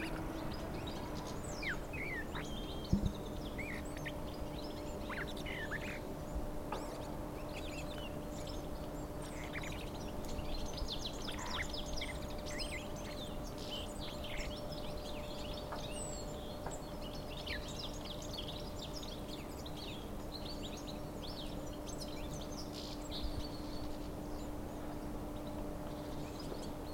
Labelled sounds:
Common Blackbird (Turdus merula)
- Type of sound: song